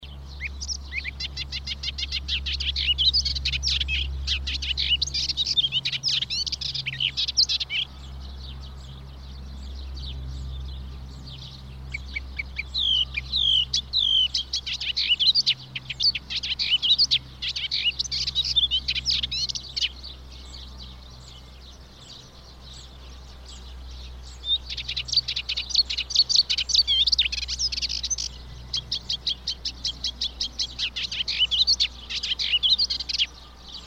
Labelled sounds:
Melodious Warbler (Hippolais polyglotta)
- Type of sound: song
- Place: Albatàrrec, Lleida, Catalonia, Spain
- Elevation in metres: 160
- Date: 2009-06-07 12:28